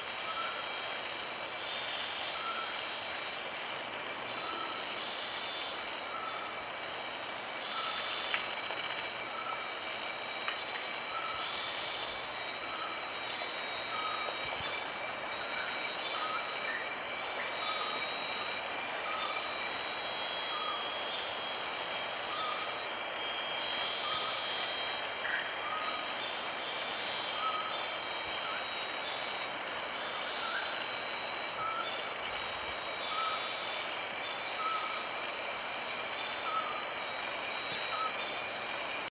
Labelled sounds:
Short-tailed Nighthawk (Lurocalis semitorquatus)